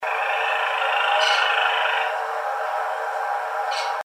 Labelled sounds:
Golden-olive Woodpecker (Colaptes rubiginosus)
- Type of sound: call
- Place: Parque Natural Tatama, Colombia
- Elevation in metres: 1500
- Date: 2013-03-25 15:30